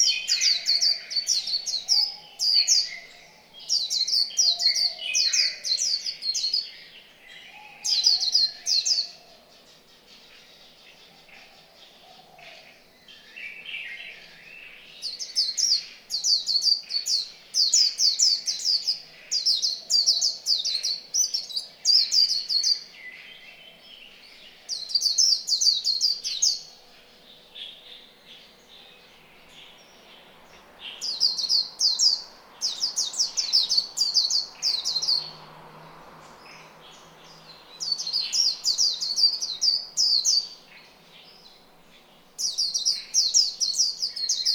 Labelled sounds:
Swinhoe's White-eye (Zosterops simplex)
- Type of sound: dawn song